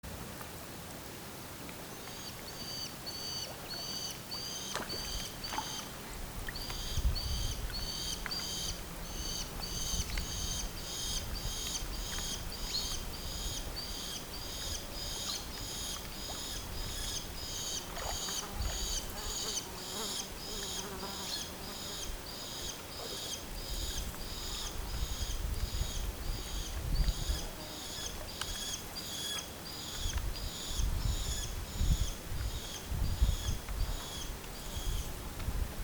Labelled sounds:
Red-footed Falcon (Falco vespertinus)
- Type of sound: begging call
- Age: juvenile
- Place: Yurinskiy Rayon, Mari El Republic, Russian Federation
- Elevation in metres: 70
- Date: 2019-08-21 09:30